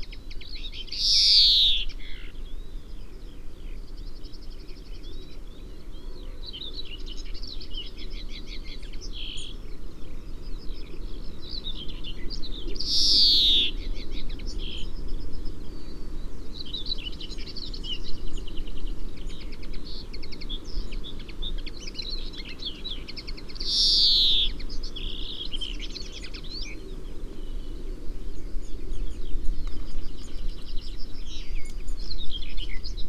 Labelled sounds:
European Greenfinch (Chloris chloris)
- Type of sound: call